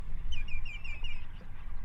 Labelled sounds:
Common Greenshank (Tringa nebularia)
- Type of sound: flight call
- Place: Filim, Al Wusta Governorate, Oman
- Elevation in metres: 0
- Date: 2023-10-27 08:00